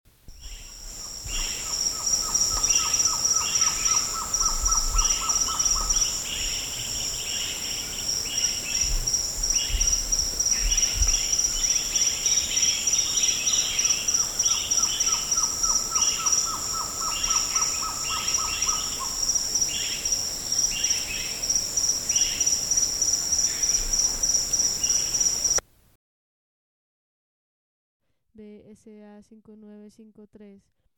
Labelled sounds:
Yellow-throated Flycatcher (Conopias parvus)